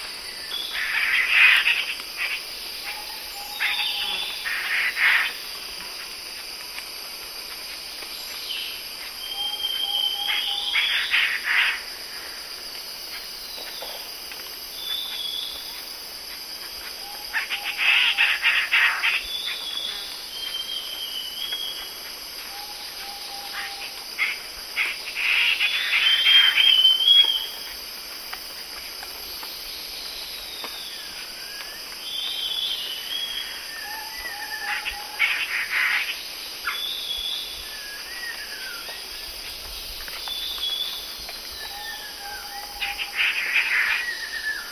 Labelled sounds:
Fluffy-backed Tit-Babbler (Macronus ptilosus)
- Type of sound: call